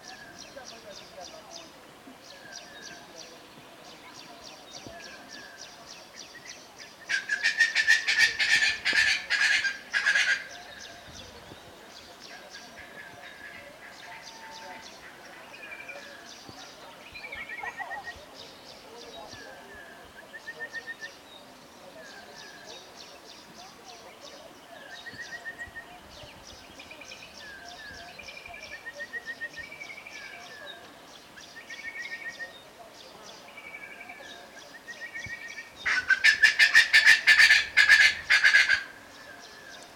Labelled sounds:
Swierstra's Spurfowl (Pternistis swierstrai)
- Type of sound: song